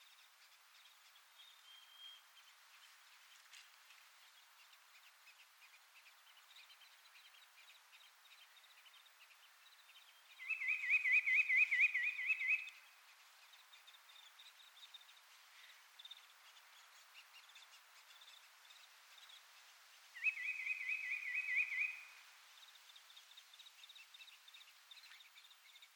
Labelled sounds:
White-breasted Nuthatch (Sitta carolinensis)